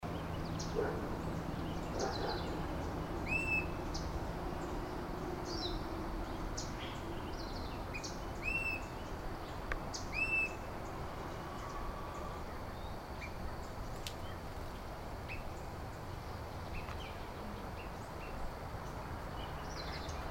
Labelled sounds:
Greater Pewee (Contopus pertinax)
- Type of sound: call, song
- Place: Carretera hacia Aldea Villa Real, Francisco Morazán, Honduras
- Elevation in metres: 1100
- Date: 2015-11-29 06:30